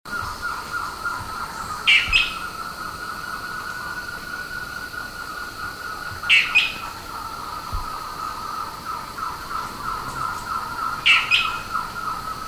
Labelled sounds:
Dwarf Tyrant-Manakin (Tyranneutes stolzmanni)
- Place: PNN Chiribiquete, cunaré- Amú, Colombia
- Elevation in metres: 350
- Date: 2001-01-02